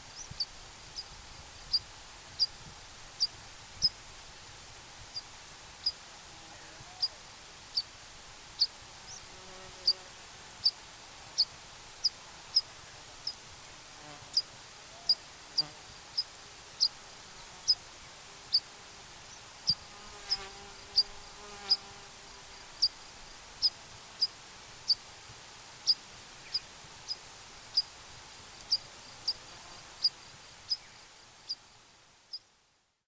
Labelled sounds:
Water Pipit (Anthus spinoletta)
- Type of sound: alarm call